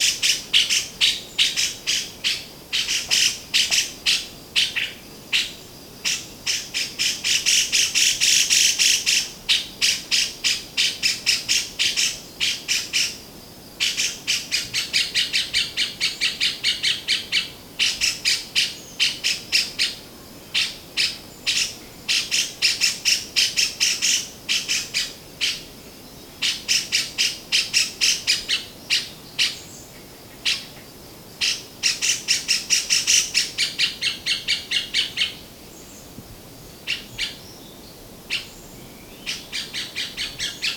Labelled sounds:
Puff-throated Bulbul (Alophoixus pallidus)
- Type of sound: alarm call
- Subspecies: henrici
- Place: 西双版纳热带植物园热带雨林, Xi Shuang Ban Na Dai Zu Zi Zhi Zhou, Yunnan, China
- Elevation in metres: 600
- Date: 2024-02-06 19:05
- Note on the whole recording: bird calling in thick shrubbry at the bottom of the forest near nightfall